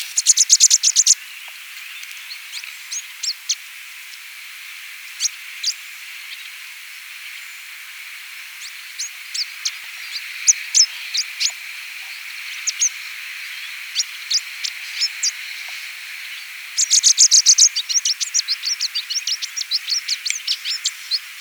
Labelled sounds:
Pin-tailed Whydah (Vidua macroura)
- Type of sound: call, song
- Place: Manguo Pond, Limuru (near Limuru Town.), Limuru, Kiambu County, Kenya
- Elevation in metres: 2300
- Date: 2022-04-10 10:30